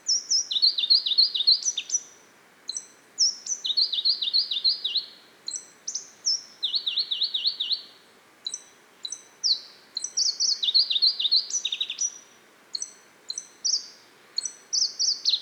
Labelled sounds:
Pallas's Leaf Warbler (Phylloscopus proregulus)
- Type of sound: song